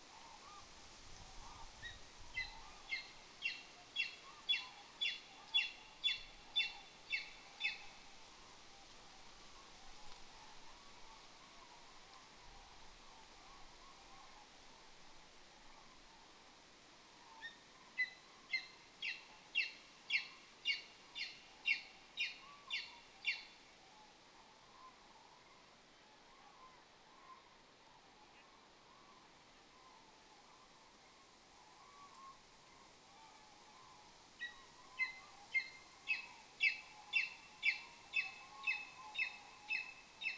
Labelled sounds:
Greater Spotted Eagle (Clanga clanga)